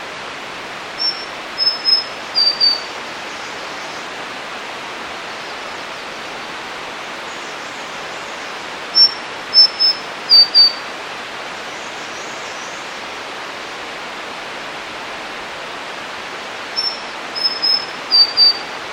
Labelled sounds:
Large-billed Leaf Warbler (Phylloscopus magnirostris)
- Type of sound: song
- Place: Lulang, Xizang, China
- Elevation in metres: 2900
- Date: 2014-07-16 11:00